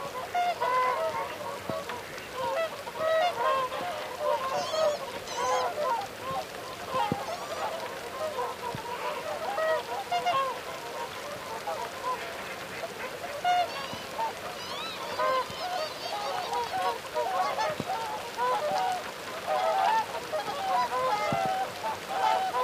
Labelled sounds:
Whooper Swan (Cygnus cygnus)
- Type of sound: call